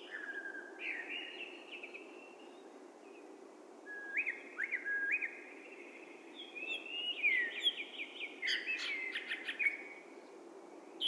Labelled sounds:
Chinese Blackbird (Turdus mandarinus)
- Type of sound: dawn song